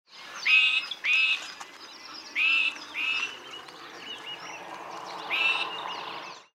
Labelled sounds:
Southern Fiscal (Lanius collaris)
- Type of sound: call
- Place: South of Swellendam, Western Cape, South Africa
- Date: 2017-09-27 07:00